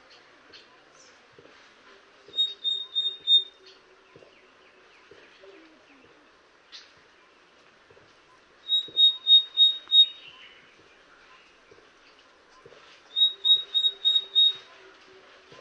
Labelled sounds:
Red-cheeked Wattle-eye (Platysteira blissetti)
- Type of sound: song